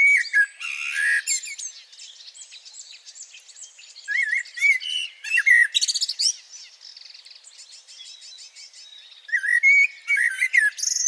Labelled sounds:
Common Blackbird (Turdus merula)
- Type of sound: song